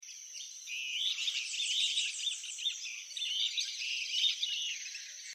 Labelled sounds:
Yellow-bellied Elaenia (Elaenia flavogaster)
- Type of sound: song
- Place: Parque deportivo, Ibague, Tolima, Colombia
- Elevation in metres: 1100
- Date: 2013-09-02 10:43